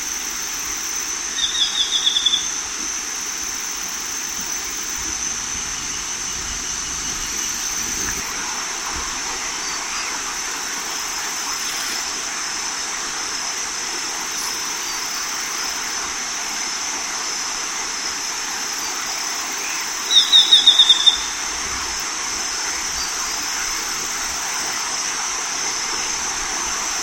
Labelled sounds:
Dwarf Sparrowhawk (Accipiter nanus)
- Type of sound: call